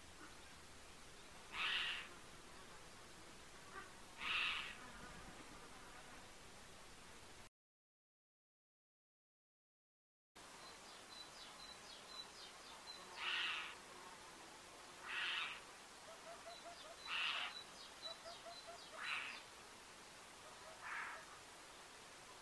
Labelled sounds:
Eurasian Hoopoe (Upupa epops)
- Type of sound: call